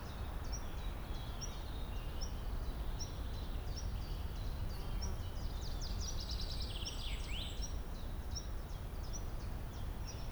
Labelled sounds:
Tree Pipit (Anthus trivialis)
- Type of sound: alarm call, call
- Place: Dresden, Sachsen, Germany
- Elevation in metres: 260
- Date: 2019-06-10 07:42